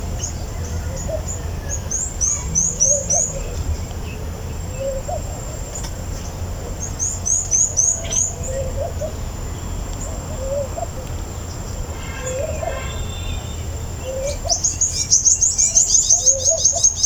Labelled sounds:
Red-cheeked Cordon-bleu (Uraeginthus bengalus)
- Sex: male
- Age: adult
- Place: University Campus, Maiduguri, Borno, Nigeria
- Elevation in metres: 340
- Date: 2020-09-14 10:00